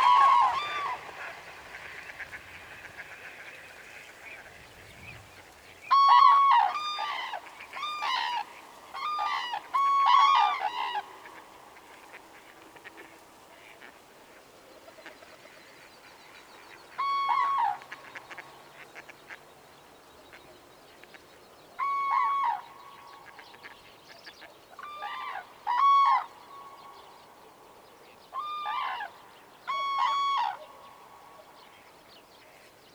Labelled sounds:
Common Crane (Grus grus)
- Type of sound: call